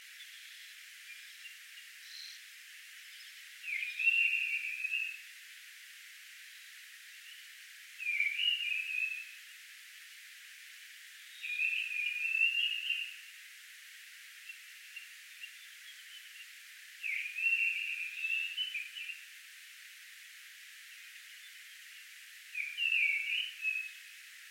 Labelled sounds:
Mistle Thrush (Turdus viscivorus)
- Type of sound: song
- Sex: male
- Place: Anjavasshytta, Målselv, Troms, Norway
- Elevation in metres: 320
- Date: 2017-06-19 20:30